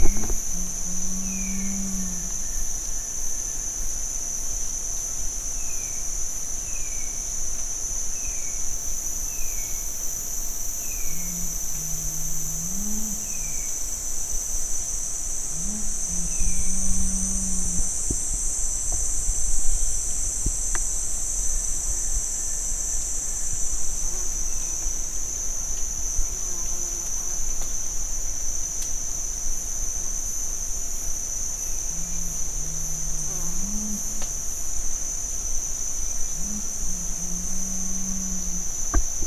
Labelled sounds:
Salvin's Curassow (Mitu salvini)
- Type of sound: song
- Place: RN La Isla Escondida, Colombia
- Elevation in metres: 850
- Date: 2023-05-12 12:00